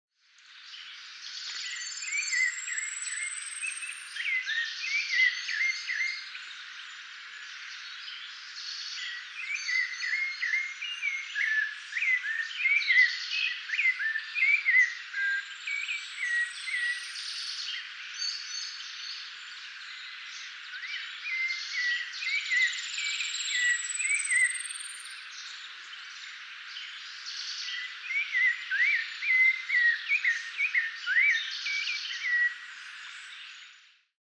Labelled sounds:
Rufous-bellied Thrush (Turdus rufiventris)
- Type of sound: song
- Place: Potreros de Yala, Jujuy, Argentina
- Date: 2013-10-19 08:00
- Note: ID certainty 90%. Also: Brown-capped Redstart